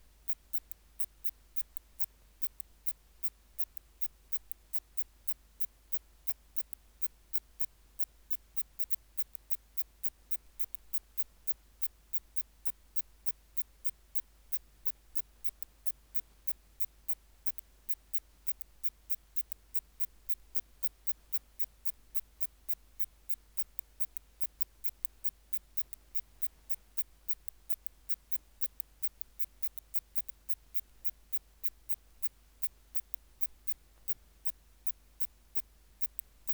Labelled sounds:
Sickle-bearing Bush-cricket (Phaneroptera falcata)